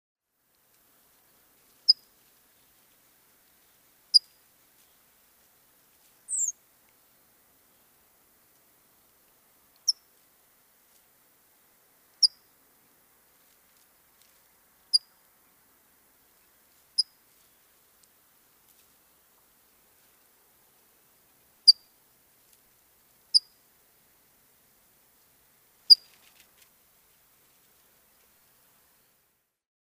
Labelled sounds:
California Towhee (Melozone crissalis)
- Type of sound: call
- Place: Monument Rd and nearby trails, Tijuana River Valley, San Diego, California, United States
- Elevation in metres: 10
- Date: 2019-10-20 07:48
- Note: seep and typical call